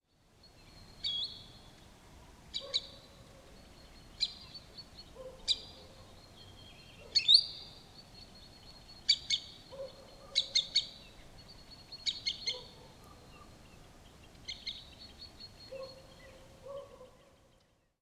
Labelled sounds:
Green Sandpiper (Tringa ochropus)
- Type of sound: flight call
- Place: Älgnäs, Skellefteå Municipality, Västerbottens län, Sweden
- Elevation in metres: 20
- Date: 2020-05-13 21:00